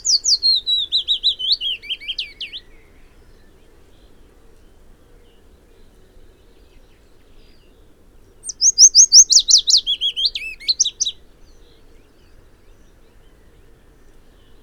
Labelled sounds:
Willow Warbler (Phylloscopus trochilus)
- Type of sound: song